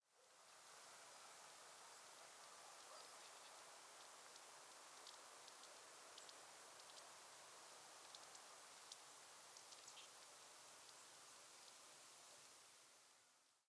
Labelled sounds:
Corn Bunting (Emberiza calandra)
- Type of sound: flight call
- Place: Alvega e Concavada (near Concavada), Abrantes, Santarém, Portugal
- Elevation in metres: 60
- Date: 2021-01-16 17:00